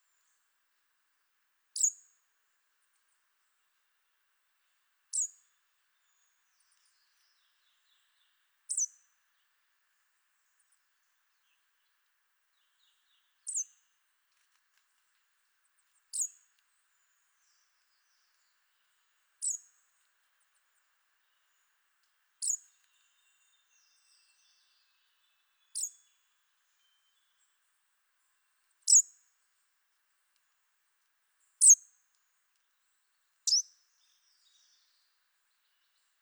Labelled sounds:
Red Warbler (Cardellina rubra)
- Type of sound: call